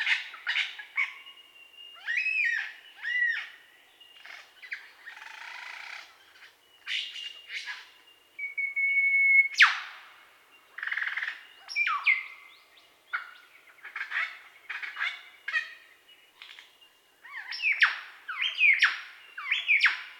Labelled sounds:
Superb Lyrebird (Menura novaehollandiae)
- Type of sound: song